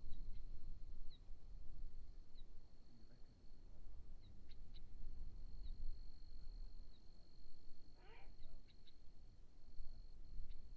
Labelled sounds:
Pharaoh Eagle-Owl (Bubo ascalaphus)